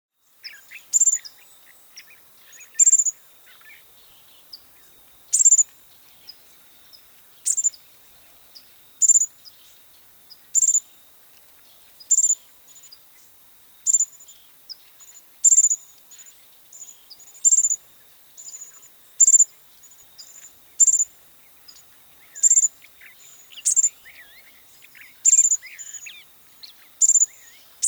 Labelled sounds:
American Bushtit (Psaltriparus minimus)
- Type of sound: call
- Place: Otay Lakes, San Diego Co., California, United States
- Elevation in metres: 140
- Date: 2020-08-14 05:44
- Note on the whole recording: lone bird perched at dawn, more in background